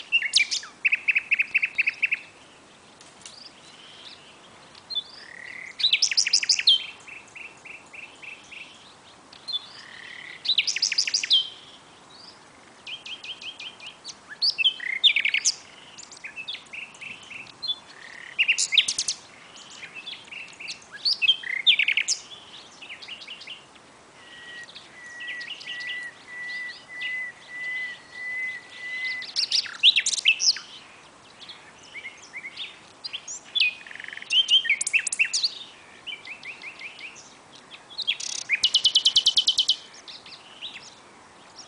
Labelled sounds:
Common Nightingale (Luscinia megarhynchos)
- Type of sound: song